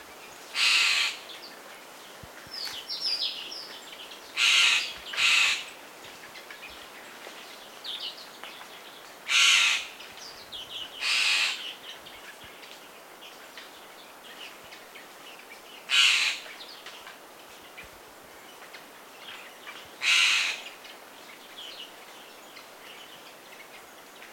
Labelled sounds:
Collared Treepie (Dendrocitta frontalis)
- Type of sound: call